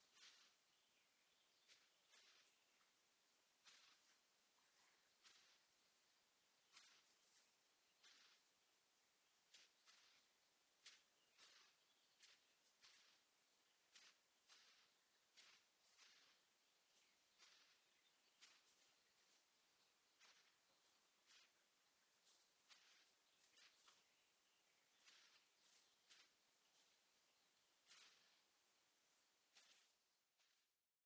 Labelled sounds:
Eurasian Reed Warbler (Acrocephalus scirpaceus)
- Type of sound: call
- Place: La Puye, Vienne, Nouvelle-Aquitaine, France
- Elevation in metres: 110
- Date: 2020-07-03 10:00
- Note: Reed bed on a pound